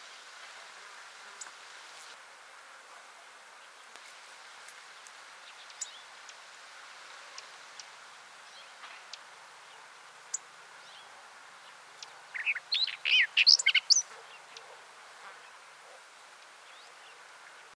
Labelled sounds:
Barred Warbler (Curruca nisoria)
- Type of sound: song